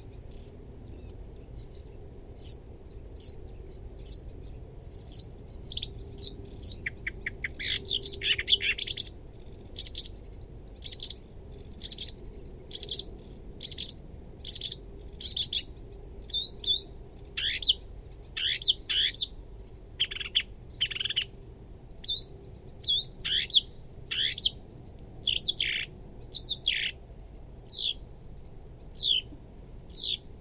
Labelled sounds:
Marsh Warbler (Acrocephalus palustris)
- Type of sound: song